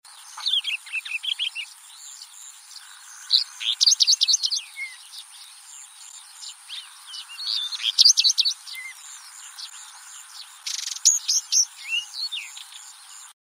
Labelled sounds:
Horsfield's Bush Lark (Mirafra javanica)
- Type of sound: song
- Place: Tambon Mae Tha, Amphoe Mae Tha, Chang Wat Lampang, Thailand
- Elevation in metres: 260
- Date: 2018-02-03 09:00